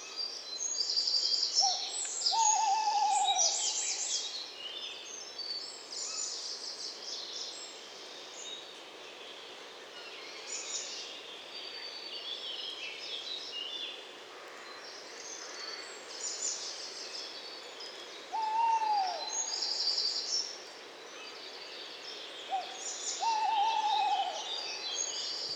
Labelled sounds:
Tawny Owl (Strix aluco)
- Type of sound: song